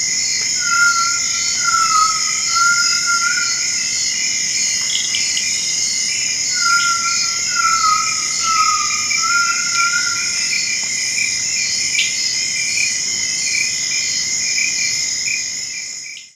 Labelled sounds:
Tawny-faced Quail (Rhynchortyx cinctus)
- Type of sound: song